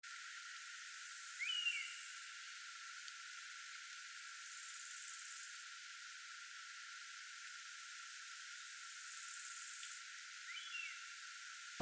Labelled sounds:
European Honey Buzzard (Pernis apivorus)
- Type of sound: flight call
- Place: Cheboksary, gorod Cheboksary, Chuvashia, Russian Federation
- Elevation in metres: 180
- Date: 2016-08-12 13:30